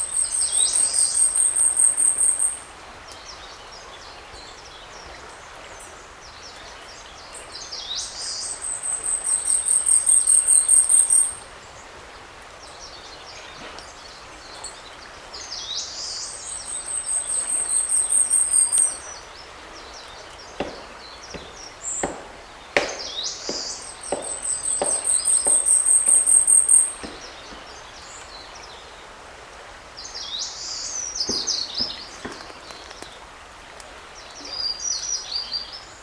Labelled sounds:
Asian Stubtail (Urosphena squameiceps)
- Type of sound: song